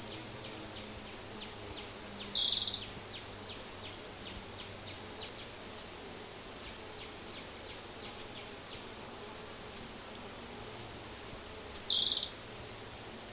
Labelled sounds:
Little Pied Flycatcher (Ficedula westermanni)
- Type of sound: call
- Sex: male
- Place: Doi Suthep National Park, Thailand
- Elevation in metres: 1500
- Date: 1986-01-30 11:30
- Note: One male in middle storey of open evergreen forest, along summit road at 1550m